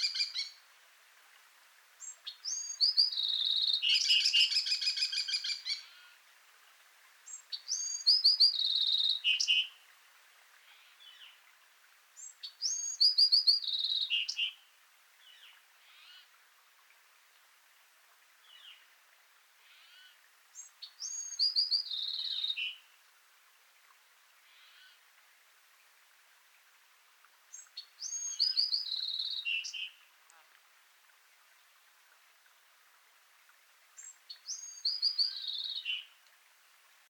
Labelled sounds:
Bewick's Wren (Thryomanes bewickii)
- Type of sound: song